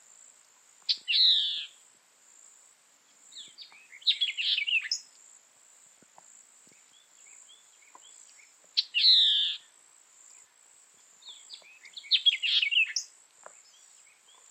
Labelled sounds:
White-eyed Vireo (Vireo griseus)
- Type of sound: song
- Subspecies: maynardi
- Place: Lake Wales Ridge State Forest (Arbuckle Tract), Frostproof, Polk County, Florida, United States
- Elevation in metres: 20
- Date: 2016-09-27 11:00
- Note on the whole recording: Audio extracted from video taken using Canon 7D; edited with Audacity: high- and low-pass filter, noise reduction, and volume amplification